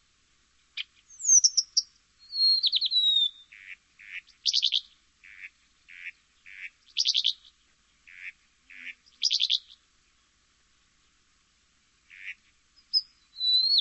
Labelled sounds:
Blyth's Reed Warbler (Acrocephalus dumetorum)
- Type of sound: song